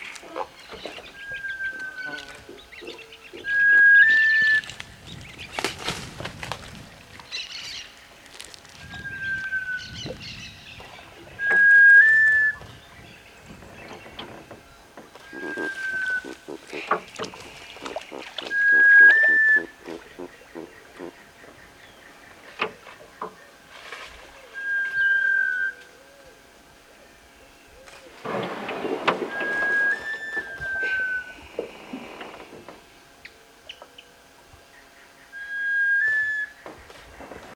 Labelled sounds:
Sunbittern (Eurypyga helias)
- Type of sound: song